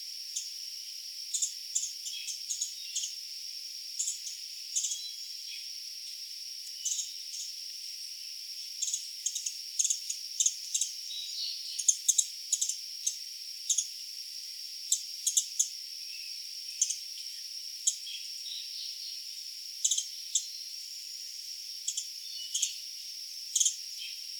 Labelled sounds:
Purple-bibbed Whitetip (Urosticte benjamini)
- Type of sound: call